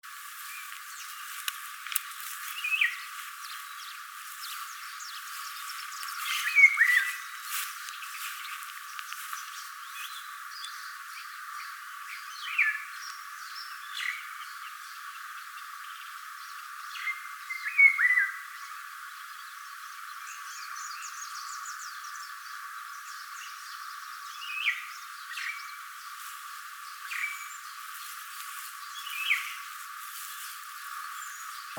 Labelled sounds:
Indian Golden Oriole (Oriolus kundoo)
- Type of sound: song
- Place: Kitab, Kitab District, Kashkadarya Province, Uzbekistan
- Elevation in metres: 650
- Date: 2014-05-11 06:00